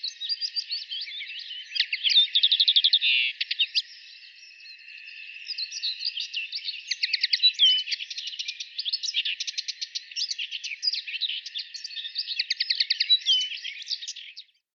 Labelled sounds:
Common Linnet (Linaria cannabina)
- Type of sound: song